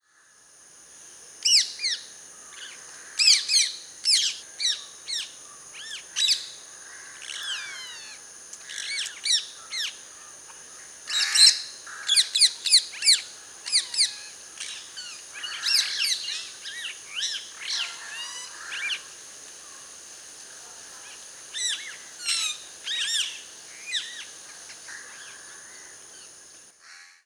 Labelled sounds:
Rose-ringed Parakeet (Psittacula krameri)
- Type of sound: call
- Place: Kozhikode, Kozhikode, Kerala, India
- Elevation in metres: 0
- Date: 2021-10-26 09:00